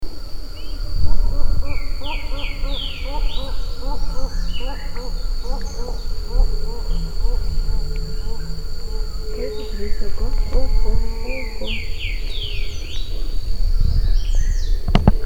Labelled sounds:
Rufescent Tiger Heron (Tigrisoma lineatum)
- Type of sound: song
- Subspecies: marmoratum
- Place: Colonia Dalmacia (Riacho Monte Lindo), Argentina
- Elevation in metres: 60
- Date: 2014-09-08 05:00